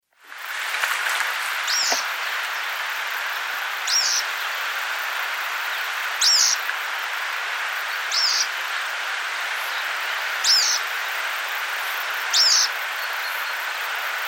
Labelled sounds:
New Zealand Pipit (Anthus novaeseelandiae)
- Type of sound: call
- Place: Tongariro Forest Park, Ruapehu District, Manawatu-Wanganui, New Zealand
- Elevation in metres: 850
- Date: 2018-11-26 10:30
- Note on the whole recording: Calls from a perched bird (as high as 2m up on flax flower stalk) in response to playback from a bird in native steppe vegetation